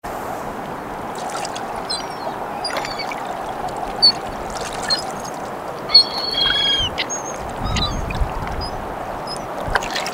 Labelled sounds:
Ring-billed Gull (Larus delawarensis)
- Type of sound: call
- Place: Fort Loudon Dam, Lenoir City, Tennessee, United States
- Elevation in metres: 100
- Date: 2011-02-06
- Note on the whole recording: A group of about 150 + gulls foraging around the outflow of the dam